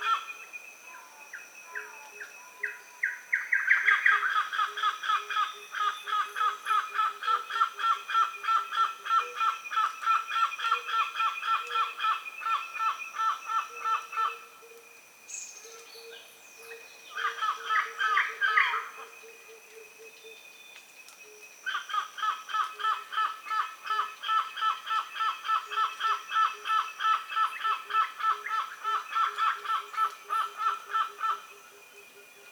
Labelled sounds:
Yellow-casqued Hornbill (Ceratogymna elata)